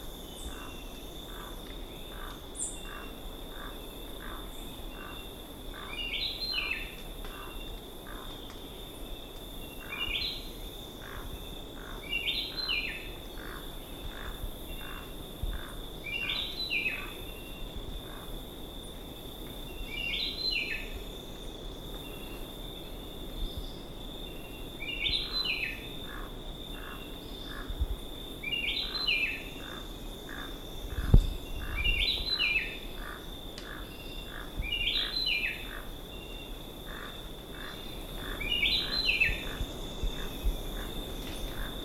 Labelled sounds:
Grey-breasted Wood Wren (Henicorhina leucophrys)